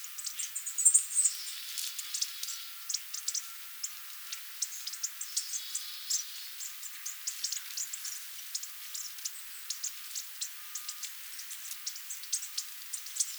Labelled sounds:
American Bushtit (Psaltriparus minimus)
- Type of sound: call